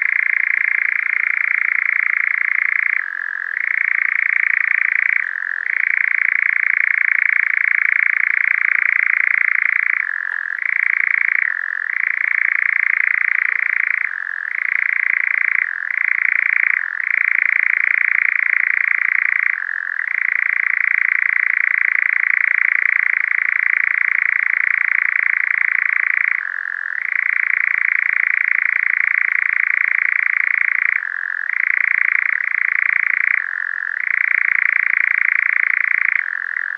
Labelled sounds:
European Nightjar (Caprimulgus europaeus)
- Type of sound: song